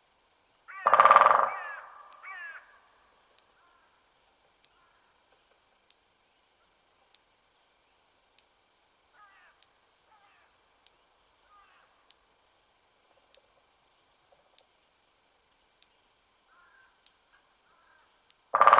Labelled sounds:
Great Spotted Woodpecker (Dendrocopos major)